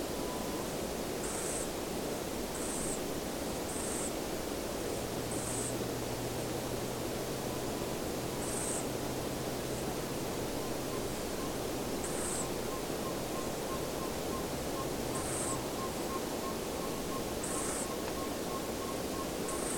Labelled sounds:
Northern Saw-whet Owl (Aegolius acadicus)